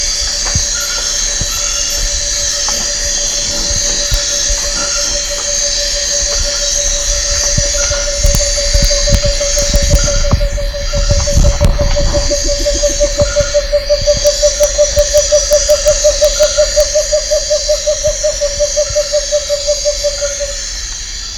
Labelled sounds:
Tawny-bellied Screech Owl (Megascops watsonii)
- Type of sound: Song
- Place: Sacha Lodge, Rio Napo, Orellana, Ecuador
- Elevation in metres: 250
- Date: 1998-03-03